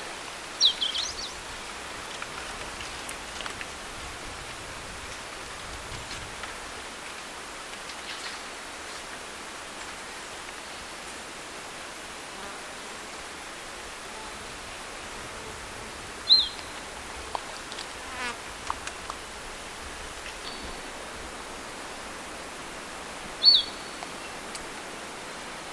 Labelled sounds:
Sulawesi Myzomela (Myzomela chloroptera)